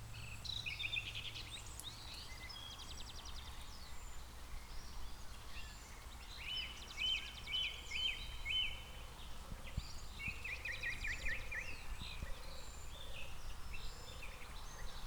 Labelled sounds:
Song Thrush (Turdus philomelos)
- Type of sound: song